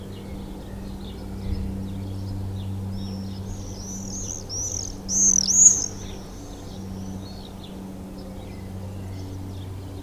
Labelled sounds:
Common Swift (Apus apus)
- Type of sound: call, flight call
- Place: Roosendaal, Roosendaal, Noord-Brabant, Netherlands
- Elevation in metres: 10
- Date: 2021-05-30 11:21